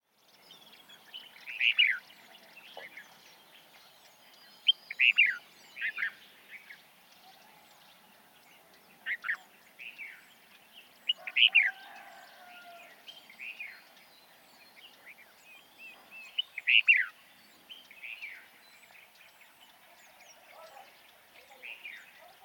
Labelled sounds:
Red-whiskered Bulbul (Pycnonotus jocosus)
- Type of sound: call
- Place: Agali, Palakkad, Kerala, India
- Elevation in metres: 550
- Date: 2018-02-23 07:30